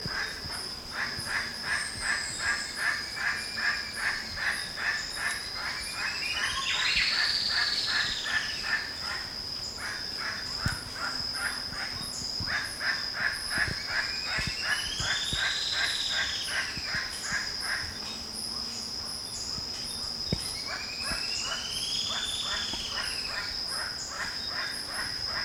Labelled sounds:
Groove-billed Toucanet (Aulacorhynchus sulcatus)
- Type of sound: song
- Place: Rancho Grande area, Aragua, Venezuela
- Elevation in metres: 1200
- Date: 1993-02-06
- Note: ID certainty 100%. (Archiv. tape 3 side A track 45 seq. A)